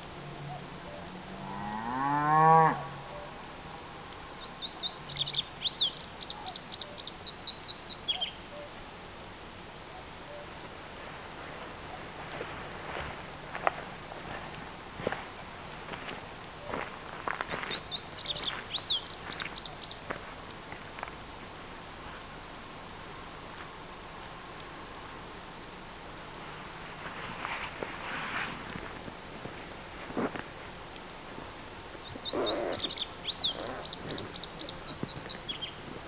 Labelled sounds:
Olive-backed Pipit (Anthus hodgsoni)
- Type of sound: song